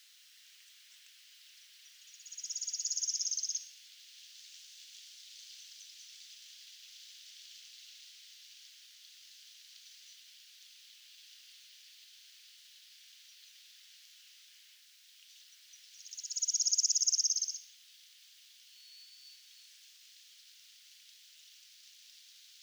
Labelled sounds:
Palm Warbler (Setophaga palmarum)
- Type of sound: song